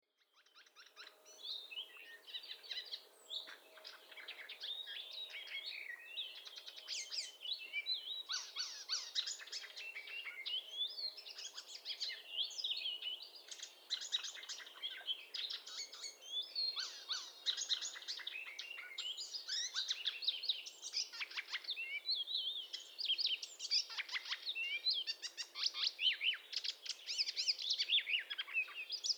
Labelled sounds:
Icterine Warbler (Hippolais icterina)
- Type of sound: song
- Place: Høsbjør, Ringsaker, County of Hedmark, Norway
- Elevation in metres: 150
- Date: 2016-06-14 17:20